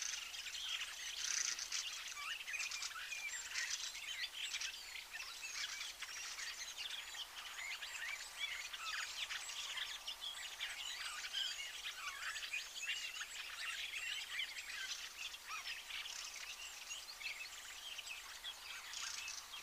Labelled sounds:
Redwing (Turdus iliacus)